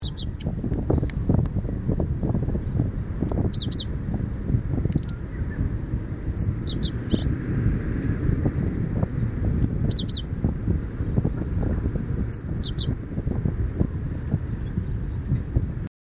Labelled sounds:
Meadow Bunting (Emberiza cioides)
- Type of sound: song
- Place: Jinshitan, Dalian, Liaoning, China
- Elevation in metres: 10
- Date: 2012-05-12